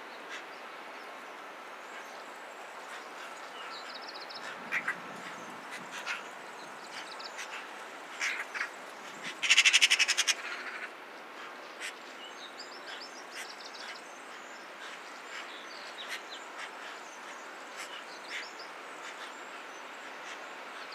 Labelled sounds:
Eurasian Magpie (Pica pica)
- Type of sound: call